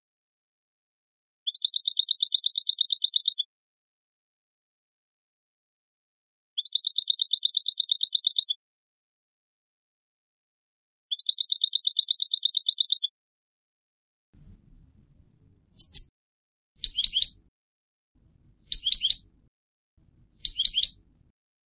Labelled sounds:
European Goldfinch (Carduelis carduelis)
- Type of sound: song